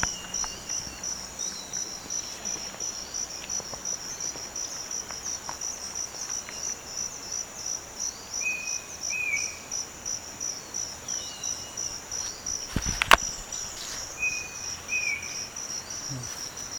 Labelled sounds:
Chestnut-backed Antbird (Poliocrania exsul)
- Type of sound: song